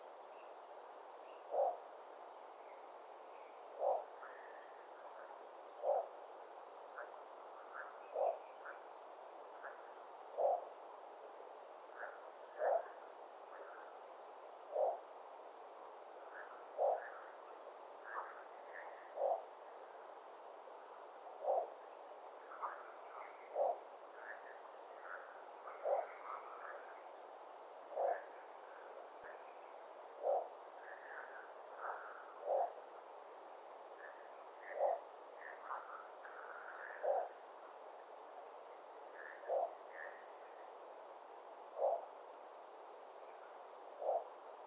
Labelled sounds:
Little Bittern (Ixobrychus minutus)
- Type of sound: song
- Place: Sobibór Forest, Włodawa, włodawski, lubelskie, Poland
- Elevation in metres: 170
- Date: 2021-05-26 21:30
- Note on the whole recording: lake bank